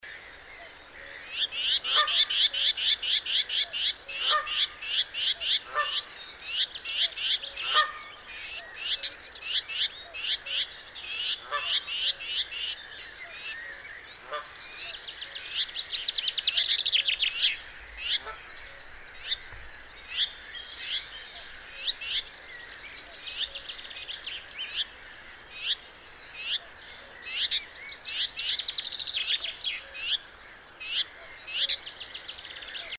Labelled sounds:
Sedge Warbler (Acrocephalus schoenobaenus)
- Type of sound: call
- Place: Fishers Green, Lea Valley Park, United Kingdom
- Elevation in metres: 20
- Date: 2016-05-07 07:08